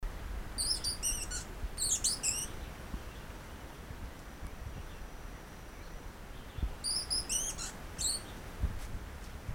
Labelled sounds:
Green-bellied Hummingbird (Saucerottia viridigaster)
- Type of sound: song
- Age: adult
- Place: Moco-Moco Village, Upper Takutu-Upper Essequibo, Guyana
- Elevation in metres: 700
- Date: 2022-04-22 10:00